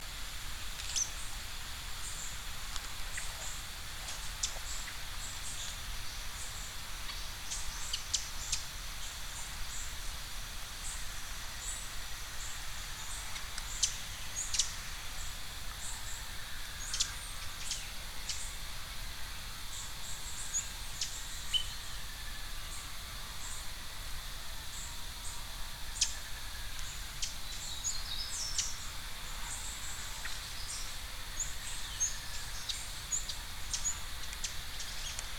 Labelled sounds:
Chestnut-vented Conebill (Conirostrum speciosum)
- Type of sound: call
- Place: Carmo road, Rio de Janeiro, Brazil
- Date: 2004-07-28 08:15
- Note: ID certainty 100%. (Archiv. tape 325 side B track 2 seq. D)